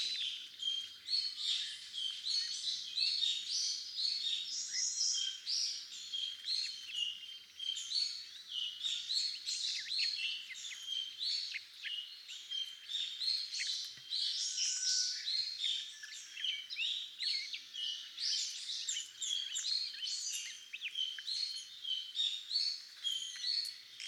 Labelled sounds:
Japanese Pygmy Woodpecker (Yungipicus kizuki)
- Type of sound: call